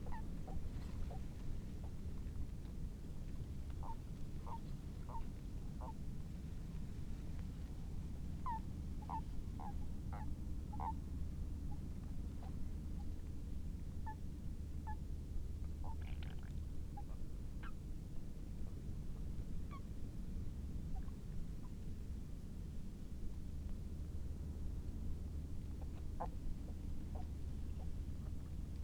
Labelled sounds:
Common Toad (Bufo bufo)
- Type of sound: advertisement call